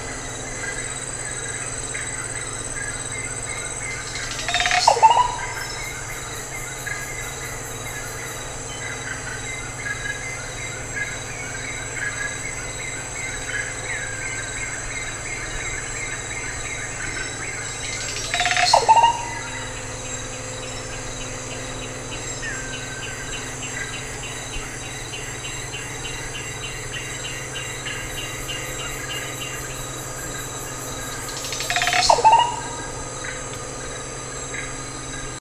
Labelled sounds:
Olive Oropendola (Psarocolius bifasciatus)
- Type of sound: song